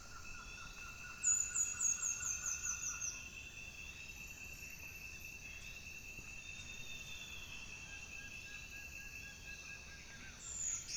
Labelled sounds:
White-eyed Stipplethroat (Epinecrophylla leucophthalma)
- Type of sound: ? song